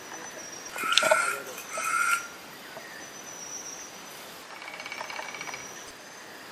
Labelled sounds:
Golden-green Woodpecker (Piculus chrysochloros)
- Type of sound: drumming, song
- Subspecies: laemostictus
- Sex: male
- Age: adult
- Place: Taquaral de Goiás, Taquaral de Goiás, Goiás, Brazil
- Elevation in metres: 750
- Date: 2022-05-26 17:14